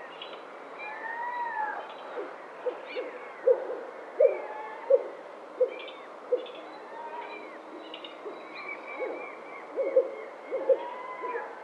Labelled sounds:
Mottled Owl (Strix virgata)